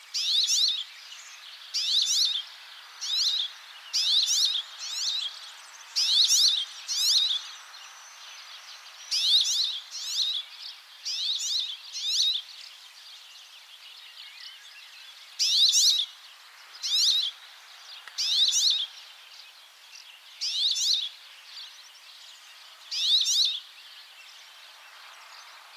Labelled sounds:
Rock Sparrow (Petronia petronia)
- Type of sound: call
- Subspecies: petronia
- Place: Boujan-sur-Libron, Hérault, Occitanie, France
- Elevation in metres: 50
- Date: 2022-05-22 08:00